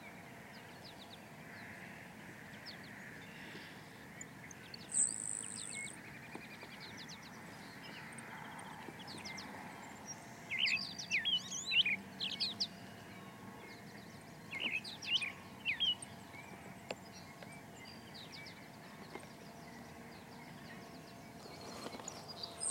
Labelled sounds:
Grasshopper Sparrow (Ammodramus savannarum)
- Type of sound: song